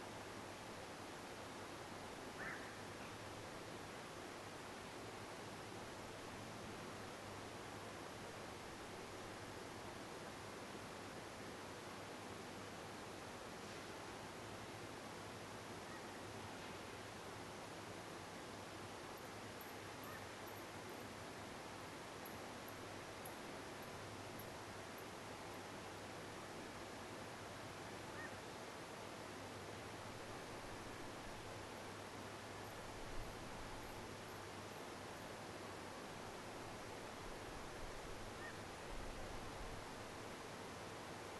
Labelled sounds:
Black-crowned Night Heron (Nycticorax nycticorax)
- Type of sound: nocturnal flight call
- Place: Valencia city, Comunidad Valenciana, Spain
- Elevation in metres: 10
- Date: 2020-04-04 01:15